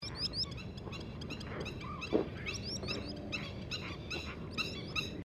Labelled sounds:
Common Sandpiper (Actitis hypoleucos)
- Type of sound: flight call
- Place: Alsohilah, Ahad Al Masarihah, Jazan Province, Saudi Arabia
- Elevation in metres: 0
- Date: 2022-08-20 09:30